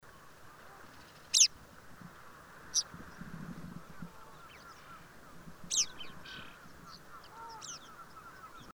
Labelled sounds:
Blyth's Pipit (Anthus godlewskii)
- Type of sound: call in flight, excitement call
- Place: Telmen Nuur, Mongolia
- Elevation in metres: 2170
- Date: 2013-05-28 08:18